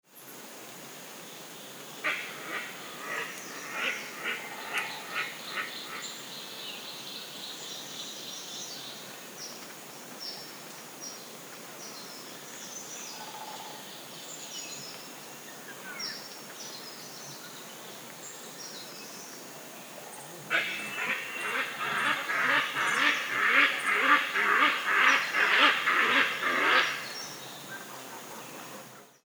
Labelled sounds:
White-thighed Hornbill (Bycanistes albotibialis)
- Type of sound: call
- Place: Budongo Forest, Uganda
- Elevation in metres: 1100
- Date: 2015-03-14 10:42